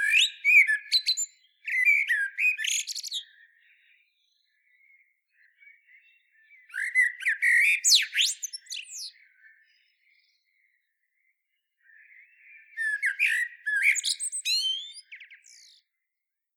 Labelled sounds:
Common Blackbird (Turdus merula)
- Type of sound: song